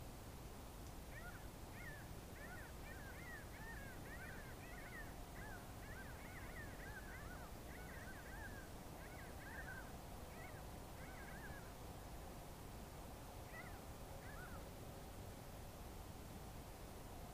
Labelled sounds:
Mediterranean Gull (Ichthyaetus melanocephalus)
- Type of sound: nocturnal flight call
- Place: Saint-Avertin, Indre-et-Loire, Centre-Val de Loire, France
- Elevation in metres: 80
- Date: 2020-04-09 01:02